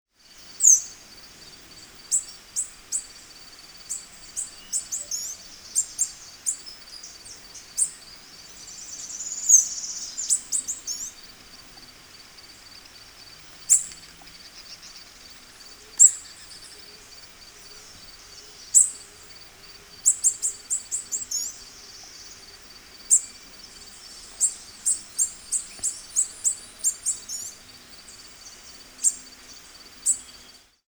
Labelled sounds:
Bay-headed Tanager (Tangara gyrola)
- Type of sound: call, song?
- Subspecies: catharinae
- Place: Wildsumaco, 5km NW Guagua Sumaco, Napo, Ecuador
- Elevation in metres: 1450
- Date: 2011-02-27 12:30